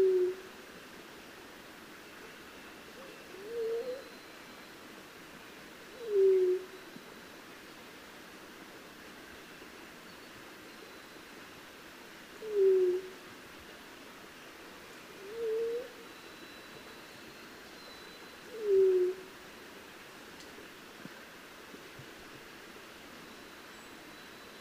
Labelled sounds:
Lined Quail-Dove (Zentrygon linearis)